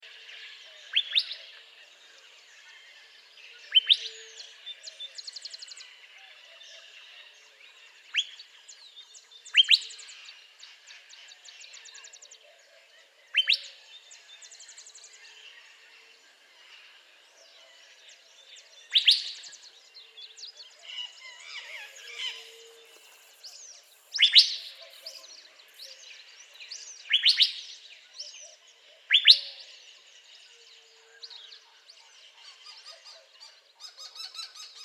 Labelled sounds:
Curve-billed Thrasher (Toxostoma curvirostre)
- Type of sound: call, song
- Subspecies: maculatum
- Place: Arroyo Mentidero y Rio Cuchujaqui, Sonora, Mexico
- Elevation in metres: 200
- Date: 2019-07-28 06:34
- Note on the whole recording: calls at start, the one at 0:20 given in flight, then some liquid phrases from on top of an 8 m hecho cactus